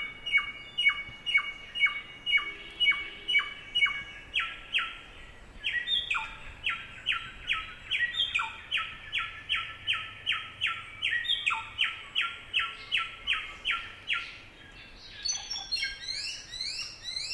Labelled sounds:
Bare-throated Whistler (Pachycephala nudigula)
- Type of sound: song